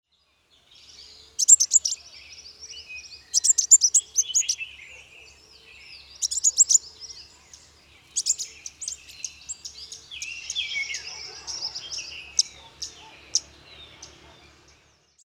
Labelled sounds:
Crimson Sunbird (Aethopyga siparaja)
- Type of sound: call, song
- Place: Forest Research Institute (FRI), New Forest Campus, Uttarakhand, India
- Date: 2019-04-12 6:14